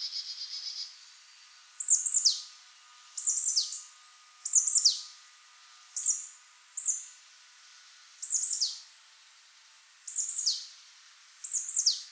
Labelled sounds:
Marsh Tit (Poecile palustris)